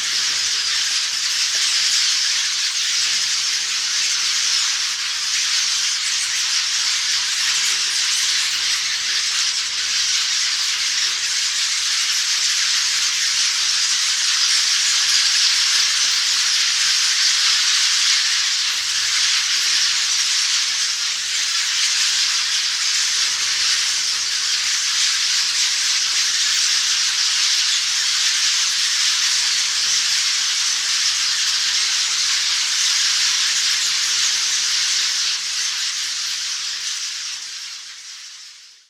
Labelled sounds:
Plume-toed Swiftlet (Collocalia affinis)